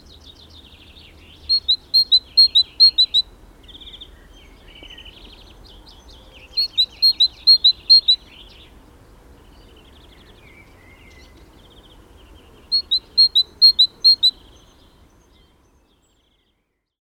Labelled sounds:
Great Tit (Parus major)
- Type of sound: song